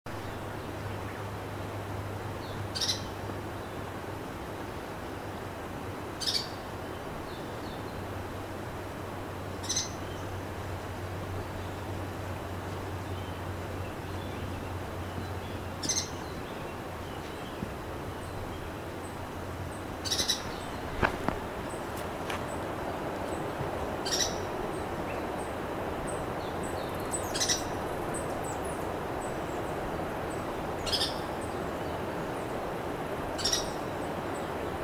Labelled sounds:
Striped Treehunter (Thripadectes holostictus)
- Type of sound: song
- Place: Ibague combeima, Colombia
- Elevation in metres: 2000
- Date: 2011-02-13 07:00